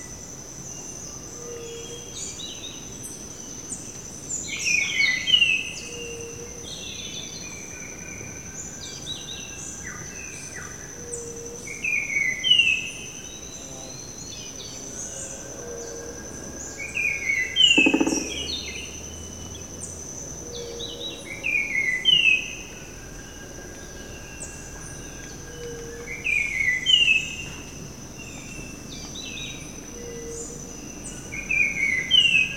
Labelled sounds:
Slate-colored Grosbeak (Saltator grossus)
- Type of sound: song